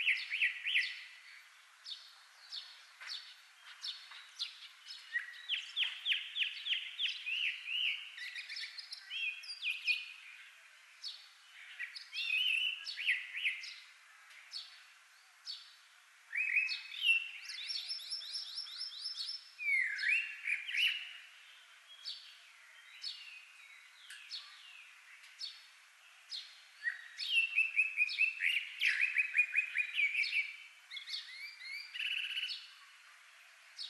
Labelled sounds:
Eurasian Tree Sparrow (Passer montanus)